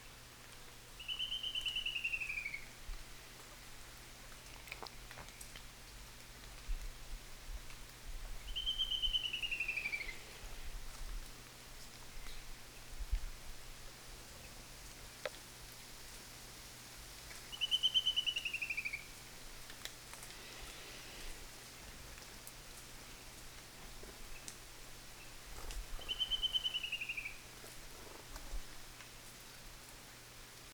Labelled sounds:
Rufous-backed Antvireo (Dysithamnus xanthopterus)
- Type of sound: song
- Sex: male
- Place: Joinville, Santa Catarina, Brazil
- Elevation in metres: 800
- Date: 2016-05-19 16:30